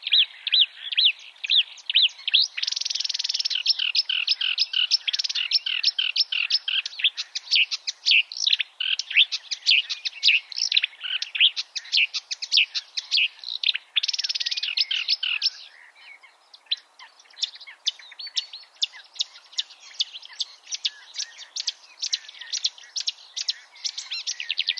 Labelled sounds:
Marsh Warbler (Acrocephalus palustris)
- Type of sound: song